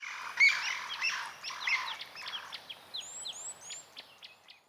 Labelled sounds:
Crested Francolin (Ortygornis sephaena)
- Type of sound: alarm call
- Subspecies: grantii
- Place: Swara Plains Conservancy, Lukenya, Machakos County, Kenya
- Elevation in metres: 1600
- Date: 2020-02-01 07:45
- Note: Call on take-off after bird was flushed, missed out on first 2-3 notes